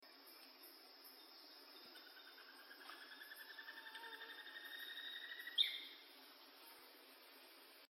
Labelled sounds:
Greyish Mourner (Rhytipterna simplex)
- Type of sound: song
- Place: Finca El Porvenir, Puerto Losada, Colombia
- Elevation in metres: 360
- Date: 2017-10-07 08:00